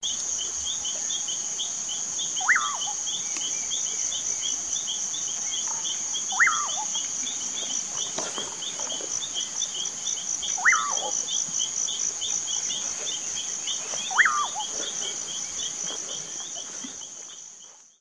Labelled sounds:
Pauraque (Nyctidromus albicollis)
- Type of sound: song
- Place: Rincón de los Ciervos, Departamento de Artigas, Uruguay
- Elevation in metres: 60
- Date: 2021-08-30 19:30